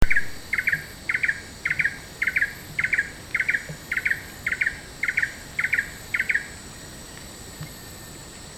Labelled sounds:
Blue-eared Barbet (Psilopogon duvaucelii)
- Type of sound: call
- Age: adult
- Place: Tsawlaw (near Rawngtsaw), Myitkyina, Kachin, Myanmar
- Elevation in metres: 750
- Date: 2009-05-10 01:30